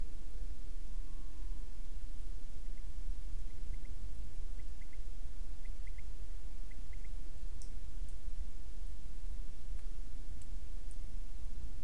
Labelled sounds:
Common Quail (Coturnix coturnix)
- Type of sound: song
- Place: Bishops Wood, near Chipnall, Shropshire/Staffordshire, England, United Kingdom
- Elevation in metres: 140
- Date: 2023-05-23 03:30